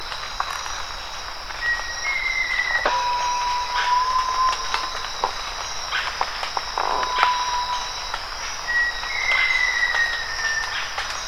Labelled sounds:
White-throated Tinamou (Tinamus guttatus)
- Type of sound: song
- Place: Carajás, Aguas Claras area, Pará, Brazil
- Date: 2005-01-20 09:00
- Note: ID certainty 80%. (Archiv. tape 356 side B track 16 seq. A)